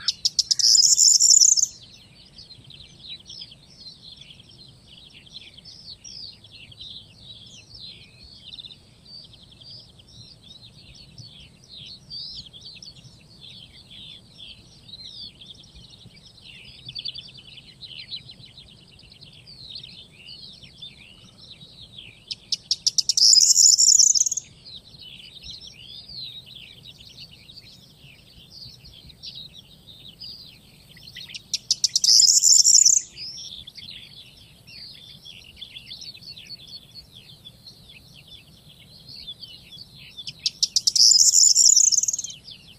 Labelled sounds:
Corn Bunting (Emberiza calandra)
- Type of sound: song